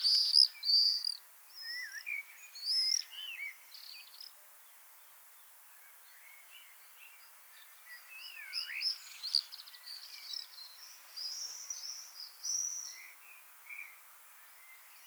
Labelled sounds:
Common Swift (Apus apus)
- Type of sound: flight call